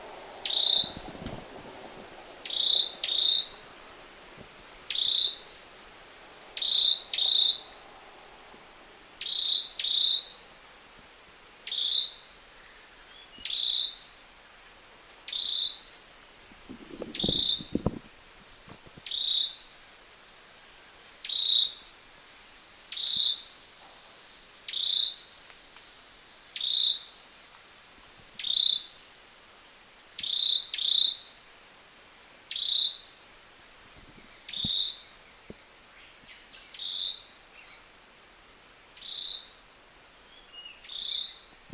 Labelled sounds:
Dark-necked Tailorbird (Orthotomus atrogularis)
- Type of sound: song
- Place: Tambon Song Phi Nong, Amphoe Kaeng Krachan, Chang Wat Phetchaburi, Thailand
- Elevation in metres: 130
- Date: 2020-06-12 13:00
- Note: Recorded with my ZOOM H5 Handy Recorder. High Pass Filter applied with Audacity Bird next to the restaurant at Baan Maka Nature Lodge